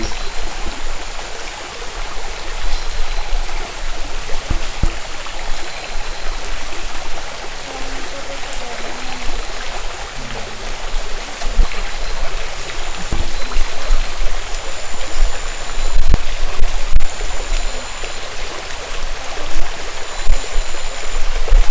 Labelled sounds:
Trinidad Euphonia (Euphonia trinitatis)
- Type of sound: song
- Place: Santuario de fauna y flora los Colorados, San Juán Nepomuceno, Bolívar, Colombia
- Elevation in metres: 260
- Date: 2017-08-06 08:00
- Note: A single individual singing at canopy in forest interior of dry forest. Recording distance was probably more 20 meters